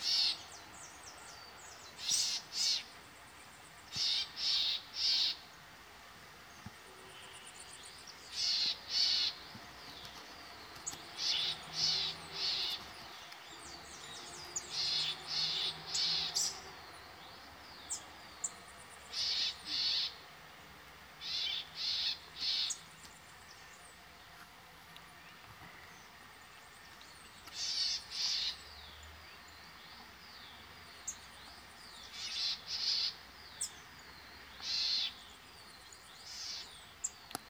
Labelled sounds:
House Wren (Troglodytes aedon)
- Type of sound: call